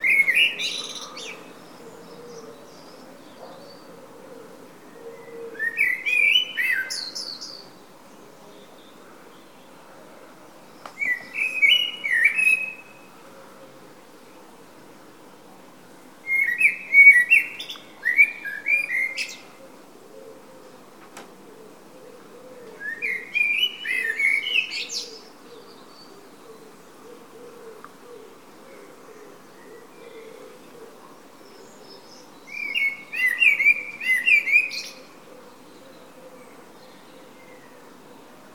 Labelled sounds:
Common Blackbird (Turdus merula)
- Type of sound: song
- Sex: male
- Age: adult
- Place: Norwich, Norfolk, England, United Kingdom
- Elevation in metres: 10
- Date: 2020-05-02 18:35